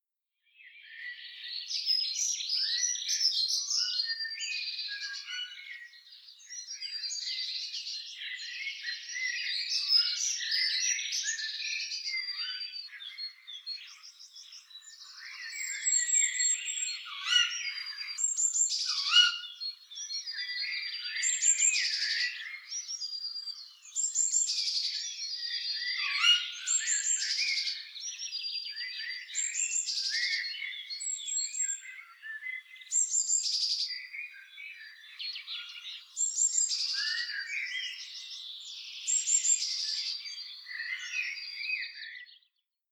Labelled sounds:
Tawny Owl (Strix aluco)
- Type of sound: call, flight call
- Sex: female
- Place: Essen-Werden, Ruhrgebiet, Nordrhein-Westfalen, Germany
- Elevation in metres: 90
- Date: 2015-04-18 06:06